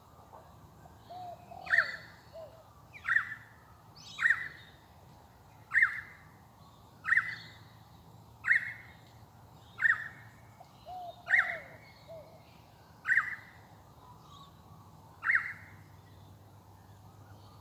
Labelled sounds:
Little Friarbird (Philemon citreogularis)
- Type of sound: call
- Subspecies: citreogularis
- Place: Aspley, Brisbane City, Queensland, Australia
- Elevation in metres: 30
- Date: 2020-02-23 06:02